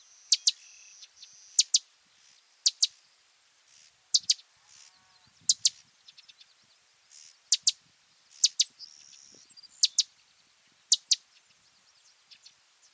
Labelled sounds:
Sedge Wren (Cistothorus stellaris)
- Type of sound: call